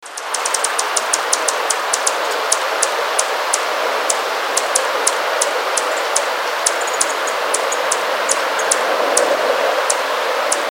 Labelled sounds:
Anna's Hummingbird (Calypte anna)
- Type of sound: call
- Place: 2310 North Wygant Street, North Portland, Multnomah County, Oregon, United States
- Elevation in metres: 60
- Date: 2018-11-21 11:11